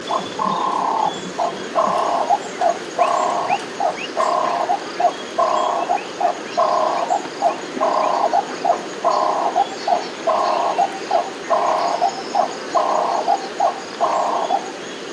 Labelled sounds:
Ring-necked Dove (Streptopelia capicola)
- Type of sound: song
- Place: Ruaha National Park, Iringa, Tanzania
- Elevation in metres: 1000
- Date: 2018-12-30 15:00